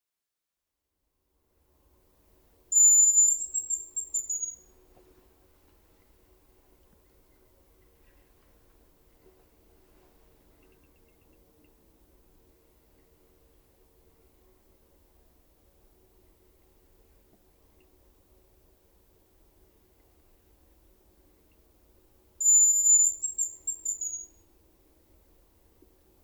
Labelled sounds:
Hazel Grouse (Tetrastes bonasia)
- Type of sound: song
- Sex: male
- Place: Furnes, Hosbjor, county of Hedmark, Norway
- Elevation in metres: 420
- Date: 2013-10-12 18:00